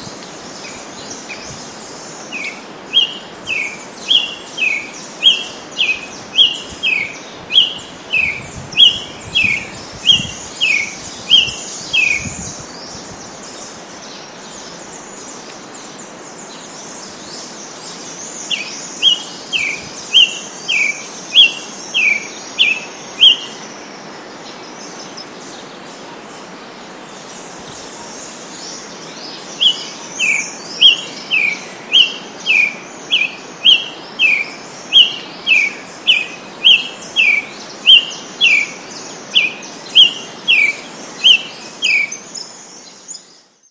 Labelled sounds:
Brazilian Tanager (Ramphocelus bresilia)
- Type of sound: song